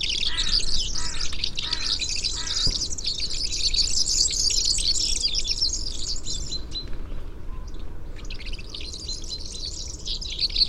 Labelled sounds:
Corn Bunting (Emberiza calandra)